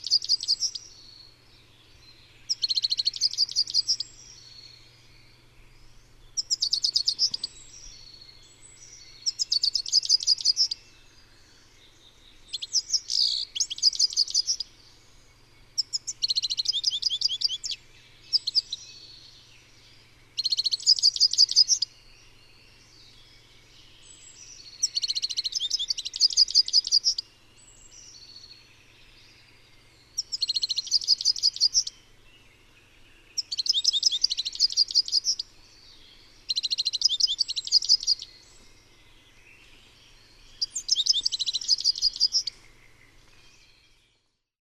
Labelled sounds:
European Goldfinch (Carduelis carduelis)
- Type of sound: song